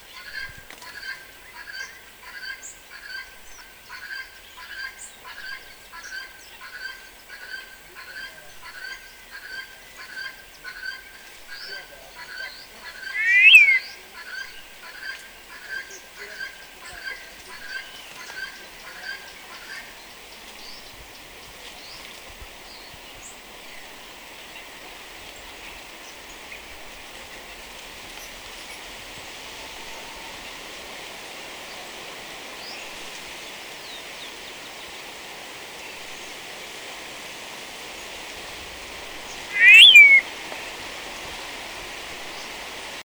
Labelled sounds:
Helmeted Manakin (Antilophia galeata)
- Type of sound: song